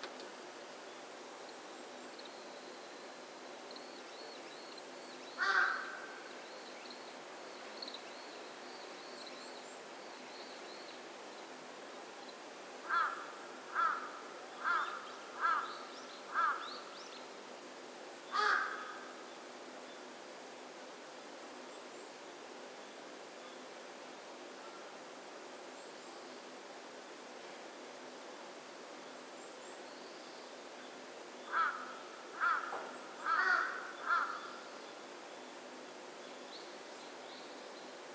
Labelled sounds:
Large-billed Crow (Corvus macrorhynchos)